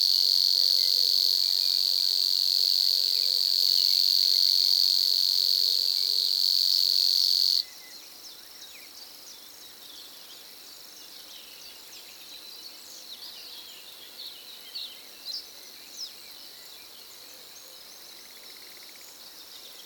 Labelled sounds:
Savi's Warbler (Locustella luscinioides)